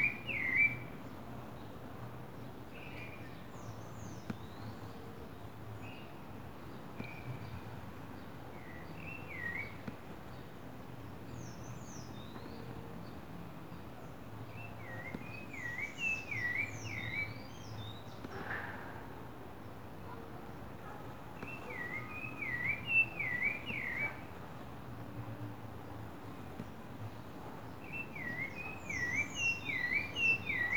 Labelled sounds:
Rufous-bellied Thrush (Turdus rufiventris)
- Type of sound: song